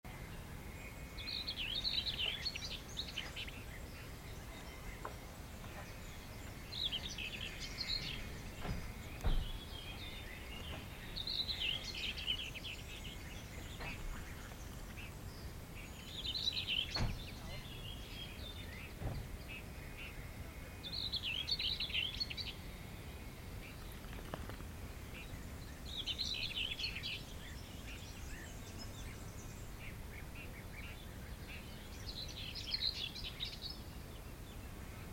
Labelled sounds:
Common Whitethroat (Curruca communis)
- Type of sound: song
- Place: Breisgau-Hochschwarzwald (near Ihringen), Freiburg, Baden-Württemberg, Germany
- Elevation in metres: 240
- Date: 2021-06-27 11:35